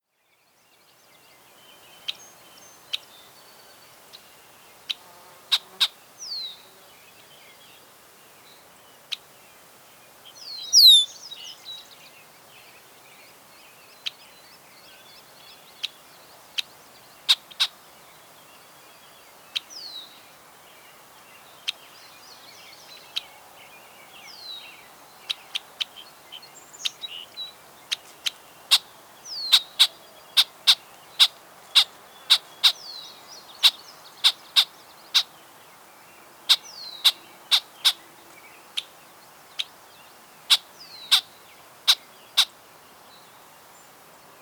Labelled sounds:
Red-winged Blackbird (Agelaius phoeniceus)
- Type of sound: call, flight call
- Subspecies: phoeniceus
- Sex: male
- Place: Nelson Lake Marsh Reserve, Kane County, Illinois, United States
- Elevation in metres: 220
- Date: 2017-06-13 12:45
- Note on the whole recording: Male in display perched quite close, with occasional flight